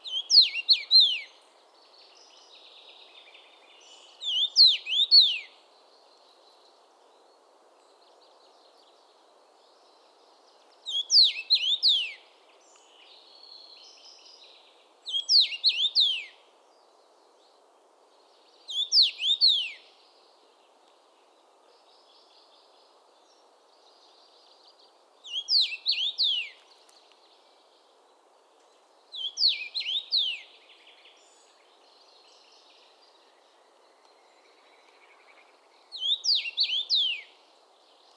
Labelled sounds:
Common Rosefinch (Carpodacus erythrinus)
- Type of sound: song